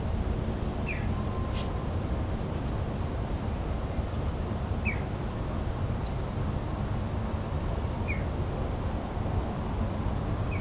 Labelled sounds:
Eurasian Dotterel (Charadrius morinellus)
- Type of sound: nocturnal flight call
- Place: Delfgauw, Pijnacker-Nootdorp, Zuid-Holland, Netherlands
- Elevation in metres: 0
- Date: 2020-09-16 05:06